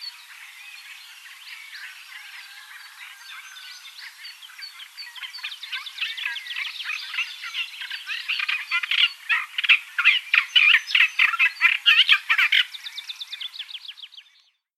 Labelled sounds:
Olive-tree Warbler (Hippolais olivetorum)
- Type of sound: song